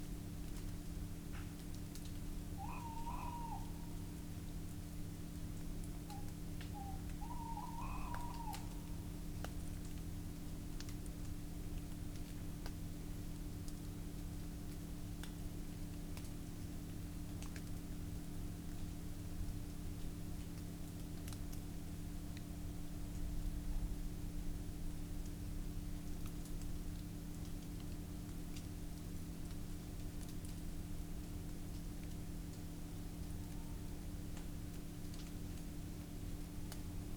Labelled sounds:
Tawny Owl (Strix aluco)
- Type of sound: call
- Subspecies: aluco
- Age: adult
- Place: Ryedale District, (near Helperthorpe), North Yorkshire, England, United Kingdom
- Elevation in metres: 90
- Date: 2020-11-29 04:47
- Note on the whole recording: Tawny owl call ... dpa 4060s clipped to bag to Zoom F6 in crook of tree ... background noise from ... active farm ... rain ... rain drops ... etc ... taken from extended recording ... well spaced out calls